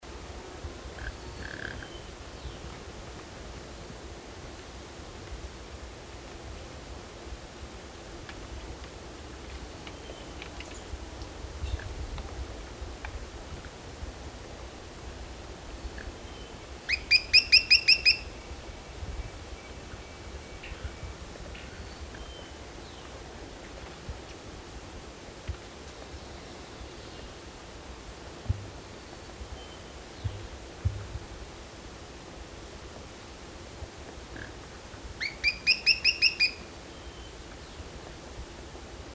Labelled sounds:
Black-throated Tody-Tyrant (Hemitriccus granadensis)
- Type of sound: call
- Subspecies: pyrrhops
- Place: Zamora-Chinchipe: Reserva Tapichalaca, Ecuador
- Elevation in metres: 2500
- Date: 2005-08-30 07:30